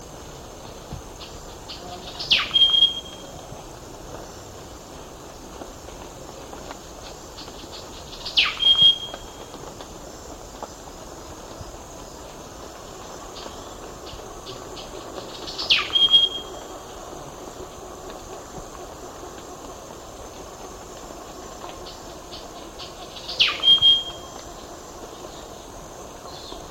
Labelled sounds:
White-bellied Thicket Fantail (Rhipidura leucothorax)
- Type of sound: song
- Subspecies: leucothorax
- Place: Waropen Atas, Papua, Indonesia
- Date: 2007-05-01 06:11